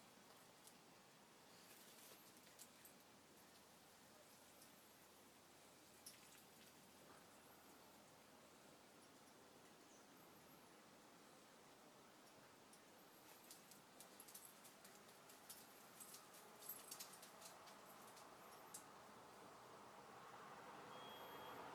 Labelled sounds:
White-throated Sparrow (Zonotrichia albicollis)
- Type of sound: song